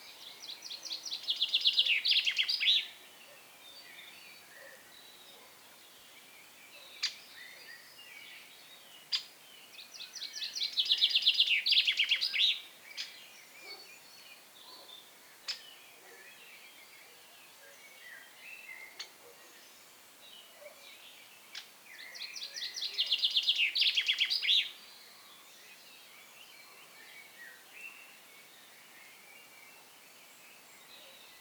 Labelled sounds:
Common Chaffinch (Fringilla coelebs)
- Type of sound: song